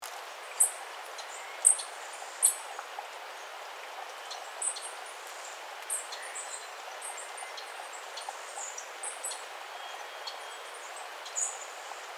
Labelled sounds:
Sooty-capped Bush Tanager (Chlorospingus pileatus)
- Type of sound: call
- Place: Sendero Los Quetzales, Chiriqui Province, Panama
- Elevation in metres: 2400
- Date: 2009-03-21 14:50